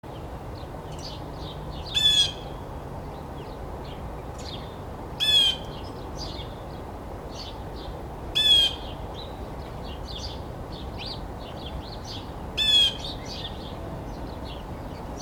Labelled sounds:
Blue Jay (Cyanocitta cristata)
- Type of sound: call
- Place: Oyster Bay (near Lattingtown), Nassau, New York, United States
- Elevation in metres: 10
- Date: 2015-03-12 09:30